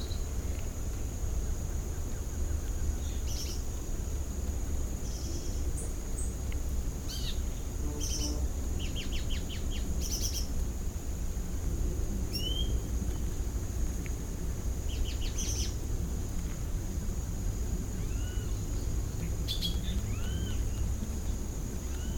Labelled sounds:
Violaceous Euphonia (Euphonia violacea)
- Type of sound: call